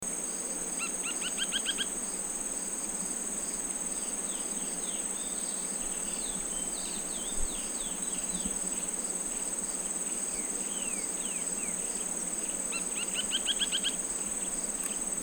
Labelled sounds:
Cinereous-breasted Spinetail (Synallaxis hypospodia)
- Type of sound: call
- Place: Três Lagoas, Mato Grosso do Sul, Brazil
- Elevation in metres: 320
- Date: 2012-11-28 16:00
- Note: FNJV 30000 - Casa da Floresta